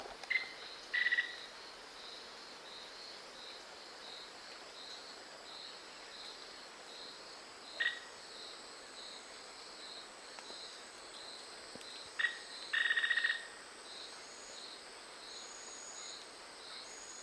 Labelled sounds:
Flammulated Bamboo Tyrant (Hemitriccus flammulatus)
- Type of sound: call, song
- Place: Bolpebra, Pando, Peru
- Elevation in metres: 240
- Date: 2021-10-09 11:25
- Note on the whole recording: in a bamboo field